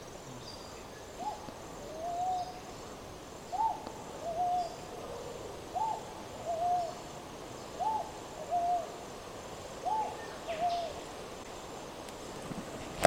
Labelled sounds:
MacKinlay's Cuckoo-Dove (Macropygia mackinlayi)
- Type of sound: call